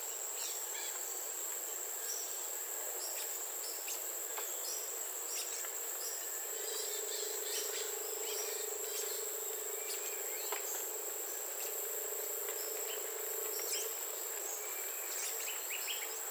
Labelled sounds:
Sooty-headed Tyrannulet (Phyllomyias griseiceps)
- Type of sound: daytime song